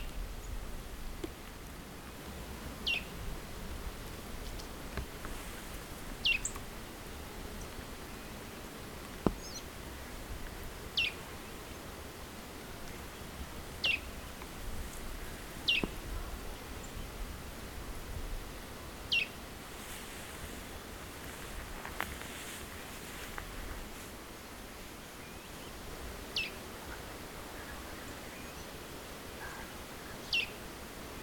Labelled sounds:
Bran-colored Flycatcher (Myiophobus fasciatus)
- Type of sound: call
- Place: Mina Clavero, Córdoba, Argentina
- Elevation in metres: 1000
- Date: 2021-10-09 14:30